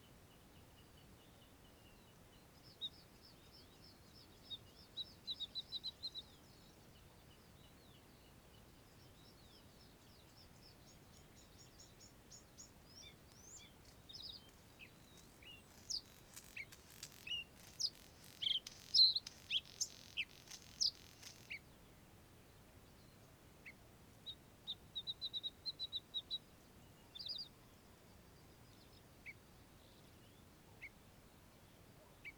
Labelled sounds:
Bluethroat (Luscinia svecica)
- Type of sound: song
- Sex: male
- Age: adult
- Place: Gmina Góra (near Radosław), górowski, Dolnośląskie, Poland
- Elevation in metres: 80
- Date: 2021-04-04 06:55
- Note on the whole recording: Large meadows complex in small river valley. Small reed bed along the gravel road with scattered willows. Bird singing on a small willow. Recorder Zoom H1N. No edit. The same bird as on XC 635829 and XC635832